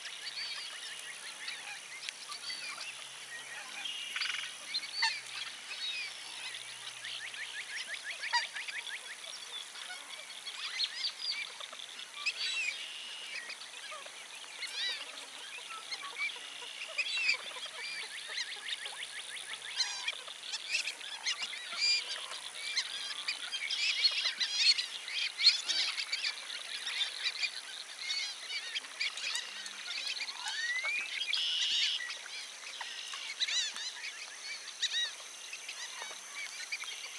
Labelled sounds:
Fulvous Whistling Duck (Dendrocygna bicolor)